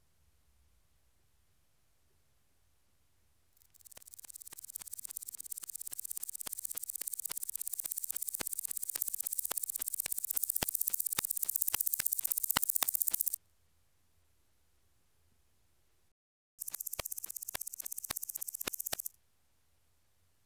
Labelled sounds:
Woodland Grasshopper (Omocestus rufipes)
- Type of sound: calling song
- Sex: male
- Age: adult
- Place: Eijs, Railway verge Eijs, Netherlands
- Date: 1993-07-29
- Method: studio recording
- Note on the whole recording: 1m m.1 poot, roep, 27,3°C, setting:2,5